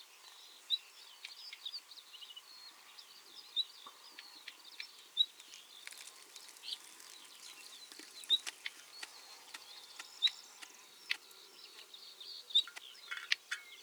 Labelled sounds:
Bluethroat (Luscinia svecica)